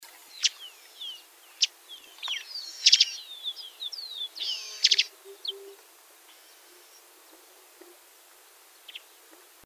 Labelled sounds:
Peruvian Pipit (Anthus peruvianus)
- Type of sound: flight call
- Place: Lomas de Lachay, Lima, Peru
- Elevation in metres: 200
- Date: 2010-01-22 12:50